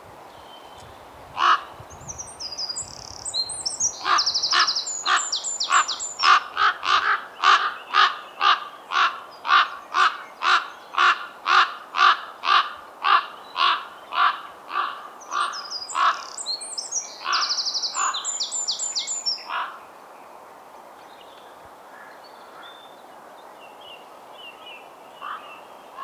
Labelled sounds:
Northern Raven (Corvus corax)